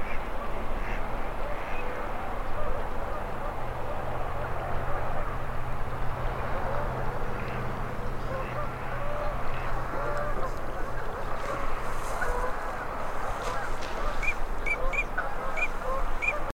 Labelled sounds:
Green-winged Teal (Anas carolinensis)
- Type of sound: call